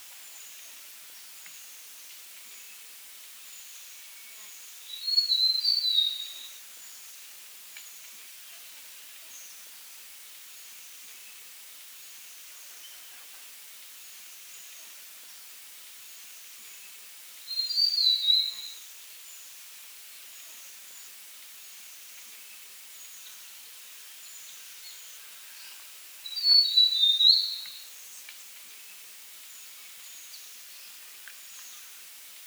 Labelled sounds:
Uganda Woodland Warbler (Phylloscopus budongoensis)
- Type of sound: song